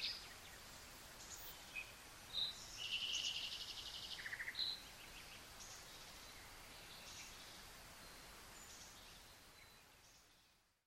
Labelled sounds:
Common Nightingale (Luscinia megarhynchos)
- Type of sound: song